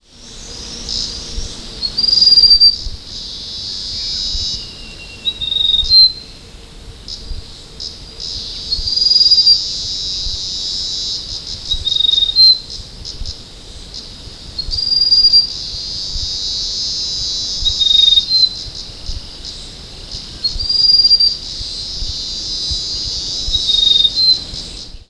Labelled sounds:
Mountain Tailorbird (Phyllergates cucullatus)
- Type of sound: song
- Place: KM37.5 Jeep Track, Doi Inthanon National Park, Thailand
- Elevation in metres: 1700
- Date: 1991-03-20